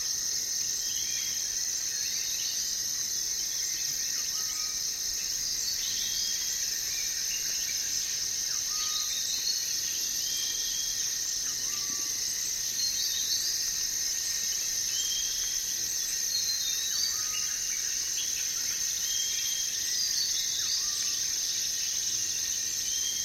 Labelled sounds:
Dark-throated Oriole (Oriolus xanthonotus)
- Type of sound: song